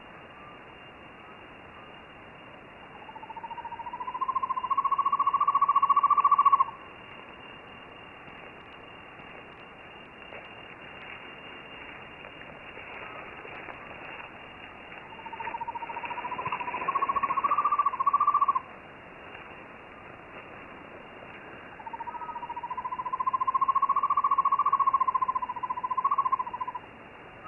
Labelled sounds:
Buff-fronted Owl (Aegolius harrisii)
- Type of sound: song